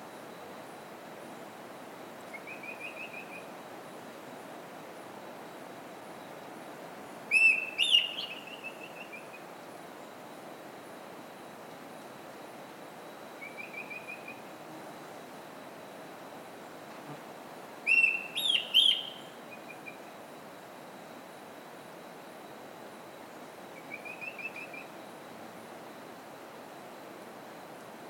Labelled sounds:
Cundinamarca Antpitta (Grallaria kaestneri)
- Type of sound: song